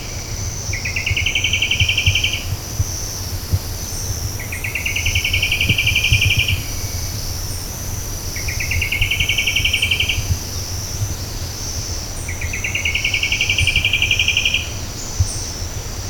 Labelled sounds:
Rufous-fronted Tailorbird (Orthotomus frontalis)
- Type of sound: song
- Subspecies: frontalis
- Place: Paranas, Samar, Eastern Visayas, Philippines
- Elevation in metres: 140
- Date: 2016-08-06 11:00